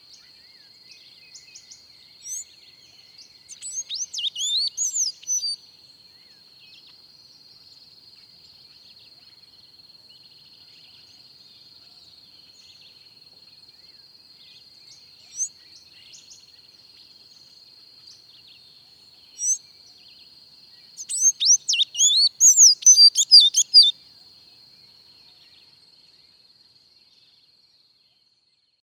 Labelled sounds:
Sayaca Tanager (Thraupis sayaca)